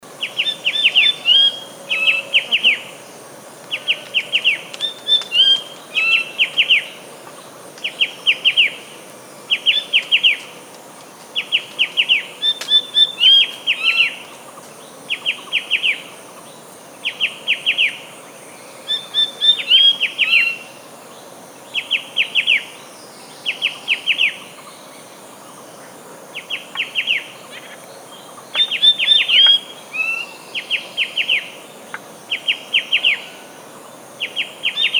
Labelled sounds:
Indochinese Cuckooshrike (Lalage polioptera)
- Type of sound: song
- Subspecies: polioptera
- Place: east of Ho Tuyen Lam Lake, Dalat Plateau, Lam Ha District, Lâm Đồng, Vietnam
- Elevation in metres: 1500
- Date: 2014-03-04 07:08